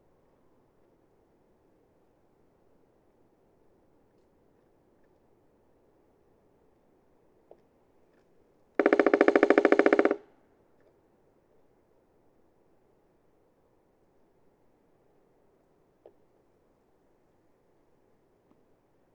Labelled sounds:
Eurasian Three-toed Woodpecker (Picoides tridactylus)
- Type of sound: drumming